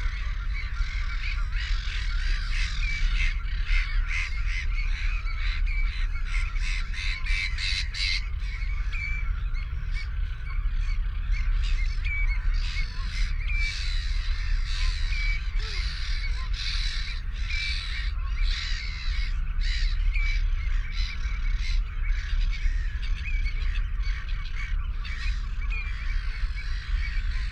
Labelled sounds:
Black-headed Gull (Chroicocephalus ridibundus)
- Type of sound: call